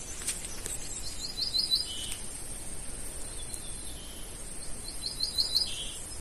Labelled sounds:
Ortolan Bunting (Emberiza hortulana)
- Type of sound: song
- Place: Abay, Spain
- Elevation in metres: 800
- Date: 2022-06-18 16:30